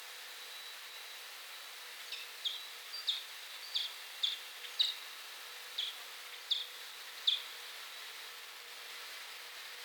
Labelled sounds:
Peregrine Falcon (Falco peregrinus)
- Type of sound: call
- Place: Plaça Vila VNG - Catalunya, Spain
- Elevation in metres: 20
- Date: 2022-08-21 06:30